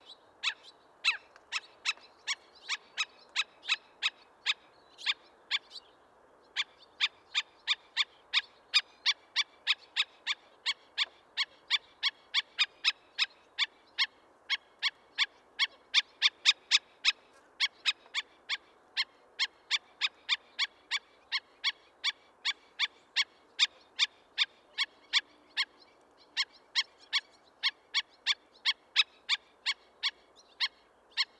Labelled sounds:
Black-necked Stilt (Himantopus mexicanus)
- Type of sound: alarm call
- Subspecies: mexicanus
- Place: Laguna de Texcoco, Texcoco Municipality, Estado de México, Mexico
- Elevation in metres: 2200
- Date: 2022-08-18 12:53